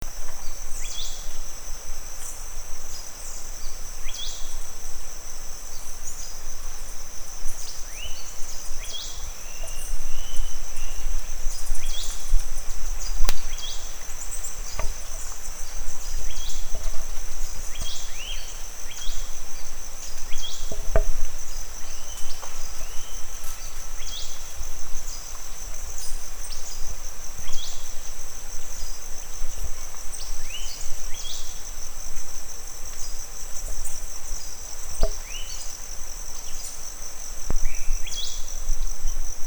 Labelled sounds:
White-lored Euphonia (Euphonia chrysopasta)
- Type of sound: call
- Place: Ramal Seringal Cachoeira, Xapuri, Acre, Brazil
- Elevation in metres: 260
- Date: 2013-06-24 08:30